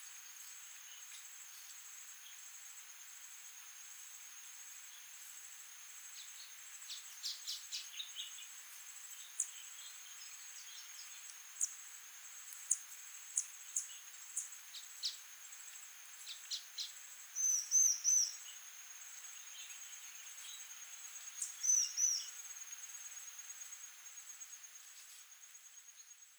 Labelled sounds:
Lavender Waxbill (Glaucestrilda caerulescens)
- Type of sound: call